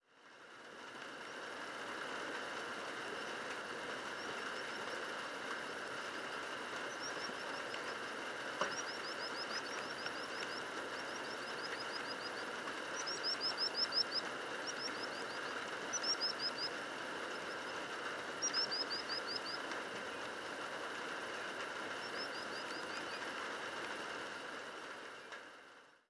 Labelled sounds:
Common Sandpiper (Actitis hypoleucos)
- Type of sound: nocturnal flight call
- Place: Landsort, Nynäshamn Municipality, Stockholms län, Sweden
- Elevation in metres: 10
- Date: 2023-08-02 01:00
- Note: Migrating bird overhead in the rain